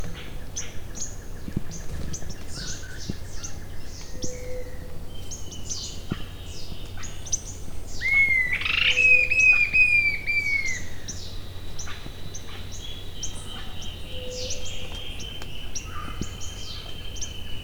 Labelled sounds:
Dusky-tailed Flatbill (Ramphotrigon fuscicauda)
- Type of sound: song
- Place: Rio San Isidro, Santa Cruz, BO, Bolivia
- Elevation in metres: 250
- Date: 2006-07-30 08:00
- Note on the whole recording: track T896. Habitat: Guadua. Weather: Overcast. Perch height: 3m. Distance to observer: 8m. Id-ed by: Voice. Sex of main vocalizer: M?. Number vocalizing: 1